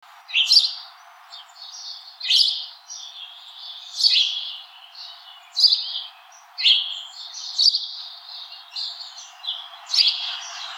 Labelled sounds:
House Sparrow (Passer domesticus)
- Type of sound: call
- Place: Augsburg, Vogelmauer 13, Germany
- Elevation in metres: 480
- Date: 2017-05-10 09:30
- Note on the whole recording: "call juvenile-[main to hear: 0:00-5:14]" -- in city habitat..recorded in my house 3rd floor ....habi:'CI1-VOMAU'